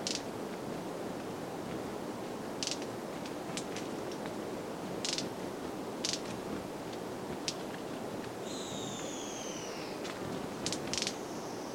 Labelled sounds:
Rufous-headed Pygmy Tyrant (Pseudotriccus ruficeps)
- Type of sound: song